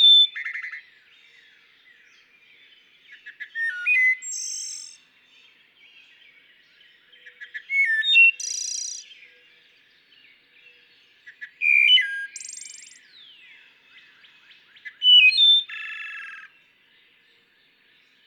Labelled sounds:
Wood Thrush (Hylocichla mustelina)
- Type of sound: dawn song